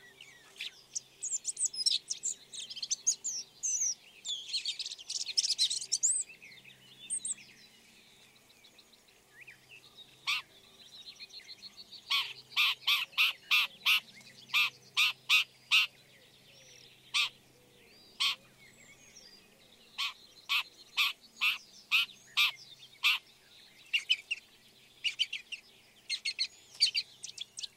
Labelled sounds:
Red-backed Shrike (Lanius collurio)